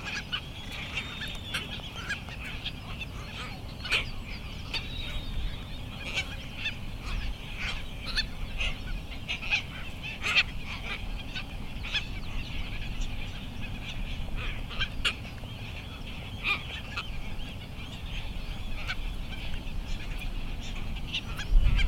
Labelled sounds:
Red-tailed Tropicbird (Phaethon rubricauda)